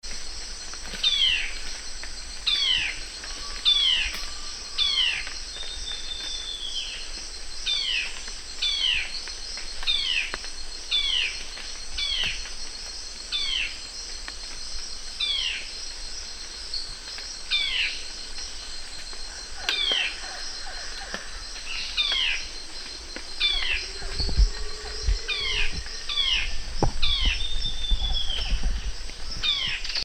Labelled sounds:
Moustached Wren (Pheugopedius genibarbis)
- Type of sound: alarm call, call
- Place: Explorer's Inn Tambopata, Madre de Dios, Peru
- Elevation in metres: 220
- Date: 2010-12-31 02:30
- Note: Bird was not seen, but seemed to be in the thickets